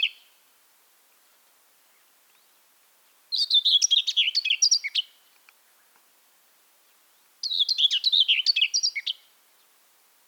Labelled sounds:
Common Whitethroat (Curruca communis)
- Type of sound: song